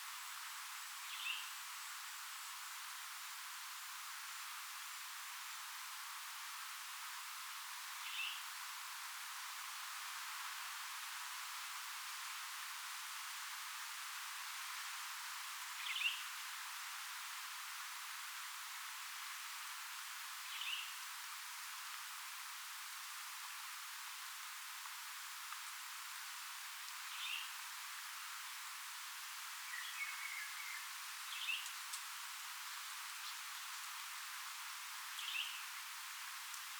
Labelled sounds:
Sombre Greenbul (Andropadus importunus)
- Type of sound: call
- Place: Kiwengwa-Pongwe forest_Kaskazini B, Unguja North Region, Zanzibar, Tanzania
- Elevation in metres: 29
- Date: 2021-01-26 15:30